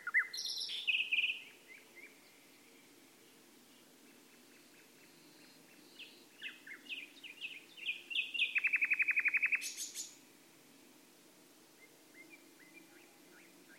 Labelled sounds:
Common Nightingale (Luscinia megarhynchos)
- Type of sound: song